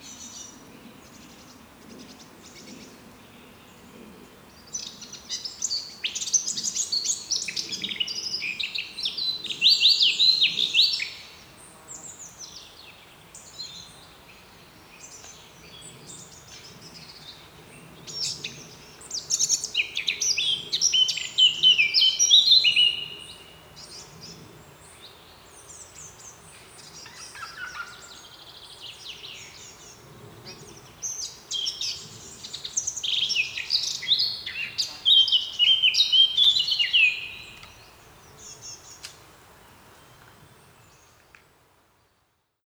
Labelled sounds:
Eurasian Blackcap (Sylvia atricapilla)
- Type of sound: song